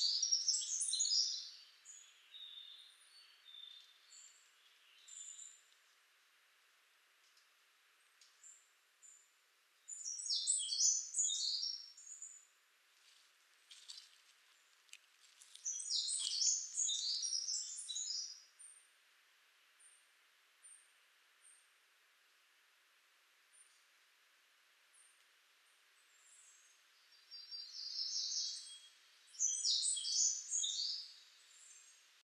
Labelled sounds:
Rufous-browed Wren (Troglodytes rufociliatus)
- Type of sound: song